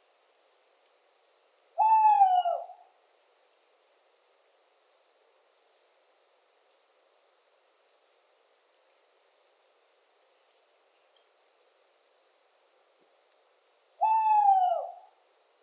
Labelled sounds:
Tawny Owl (Strix aluco)
- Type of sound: song